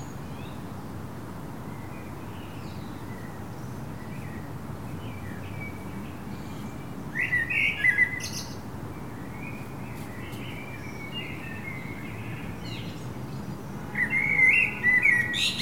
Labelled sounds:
Common Blackbird (Turdus merula)
- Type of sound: song